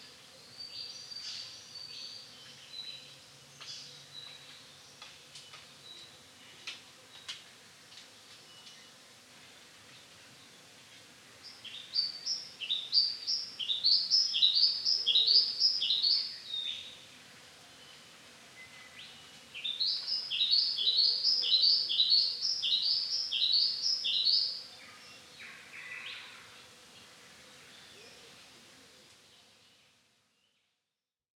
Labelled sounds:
Brown Gerygone (Gerygone mouki)
- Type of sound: song